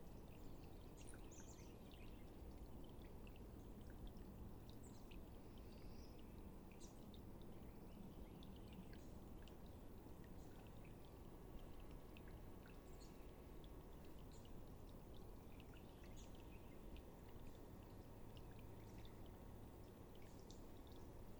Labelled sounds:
Red-breasted Sapsucker (Sphyrapicus ruber)
- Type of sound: drumming